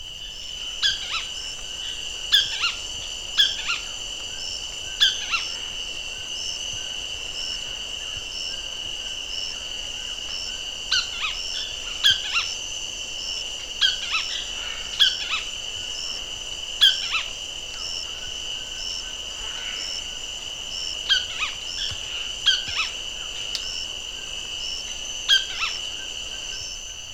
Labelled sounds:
Ruddy Spinetail (Synallaxis rutilans)
- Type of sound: song
- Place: Alta Floresta area, Mato Grosso, Brazil
- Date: 2005-07-23 17:00
- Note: ID certainty 100%. (Archiv. tape 374 side A track 8 seq. A)